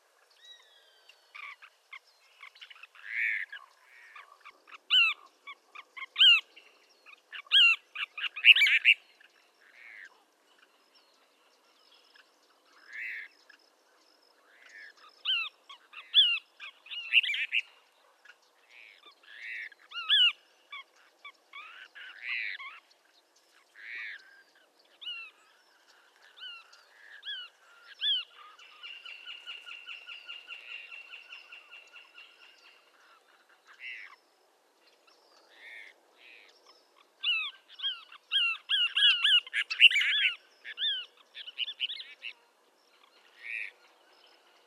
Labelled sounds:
Cassin's Kingbird (Tyrannus vociferans)